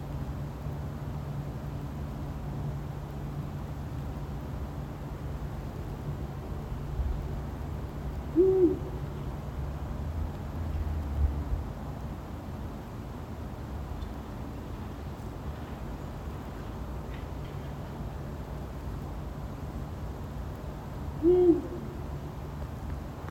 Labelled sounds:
Eurasian Eagle-Owl (Bubo bubo)
- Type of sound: call